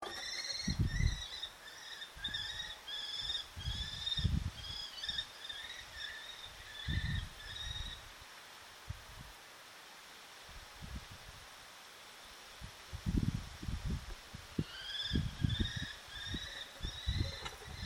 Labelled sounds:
Common Kestrel (Falco tinnunculus)
- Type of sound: begging call
- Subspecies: tinnunculus
- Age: juvenile
- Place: Gmina Leszno (near Grądy), Powiat warszawski zachodni, Mazowieckie, Poland
- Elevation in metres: 90
- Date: 2023-06-25 10:30
- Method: in the hand
- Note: 1 juv. feeding on the tree, next to a nest